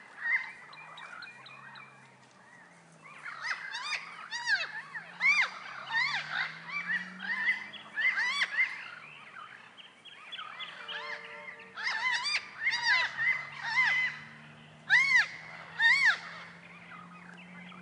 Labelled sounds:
Cuban Crow (Corvus nasicus)
- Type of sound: call